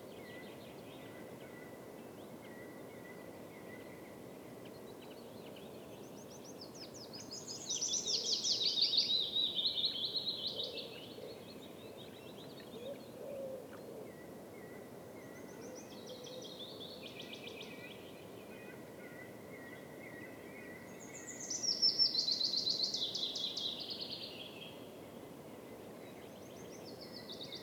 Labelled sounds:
Willow Warbler (Phylloscopus trochilus)
- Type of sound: song